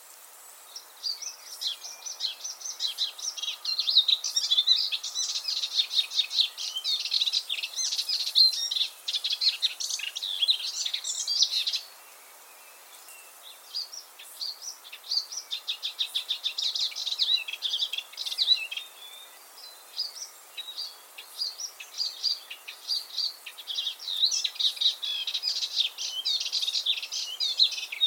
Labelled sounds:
Melodious Warbler (Hippolais polyglotta)
- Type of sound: song